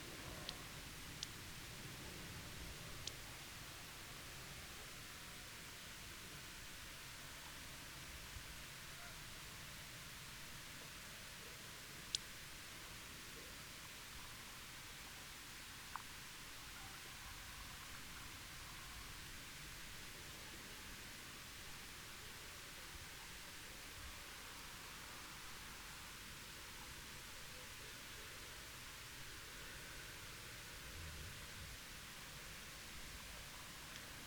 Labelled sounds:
Corn Bunting (Emberiza calandra)